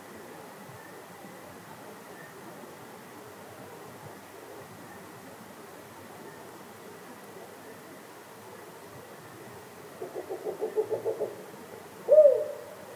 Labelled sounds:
Rufous-banded Owl (Strix albitarsis)
- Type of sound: song